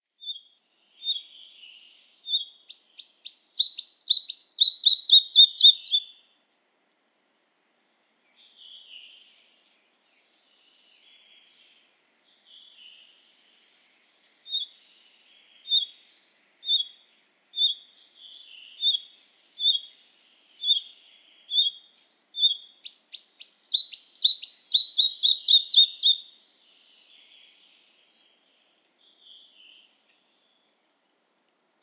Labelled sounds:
Red-breasted Flycatcher (Ficedula parva)
- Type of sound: song
- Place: Stora Tuvan, Umeå, Västerbottens län, Sweden
- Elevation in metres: 0
- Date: 2022-05-18 06:00